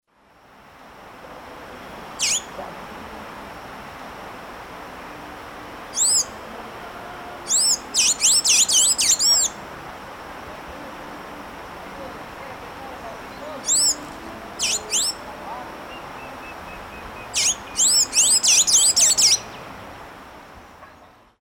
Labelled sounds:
Blue-grey Tanager (Thraupis episcopus)
- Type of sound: call, song
- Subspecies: quaesita
- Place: Loja: Vilcabamba, Ecuador
- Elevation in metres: 1600